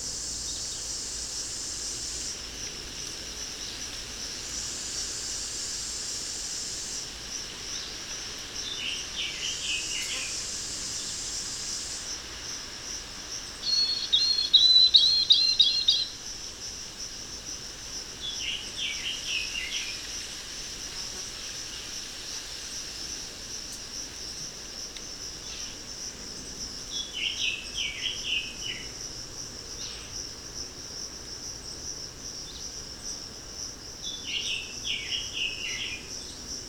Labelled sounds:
Northern Beardless Tyrannulet (Camptostoma imberbe)
- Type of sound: song